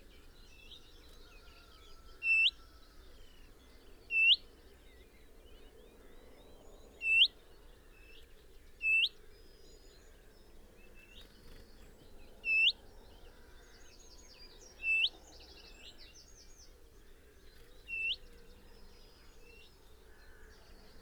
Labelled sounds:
Willow Warbler (Phylloscopus trochilus)
- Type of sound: call